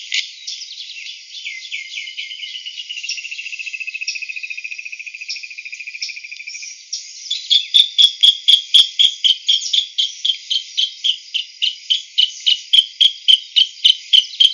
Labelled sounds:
Russet-crowned Crake (Rufirallus viridis)
- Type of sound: call, song
- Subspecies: brunnescens
- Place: Moyobamba, San Martín, Peru
- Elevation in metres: 850
- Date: 2018-09-29 07:00